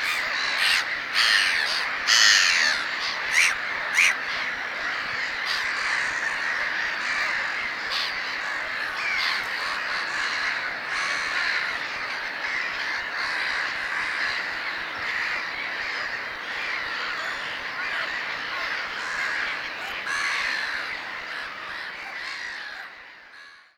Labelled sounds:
Black-headed Gull (Chroicocephalus ridibundus)